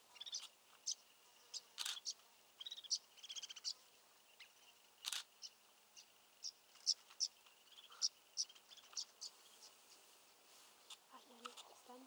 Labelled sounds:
Snow Bunting (Plectrophenax nivalis)